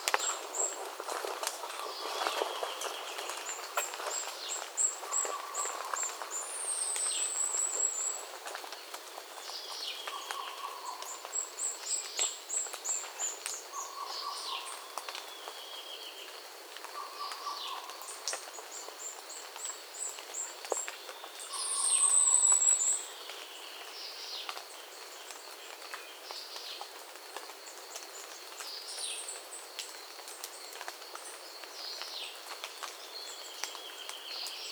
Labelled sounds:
Grey-crowned Tetraka (Xanthomixis cinereiceps)
- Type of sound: song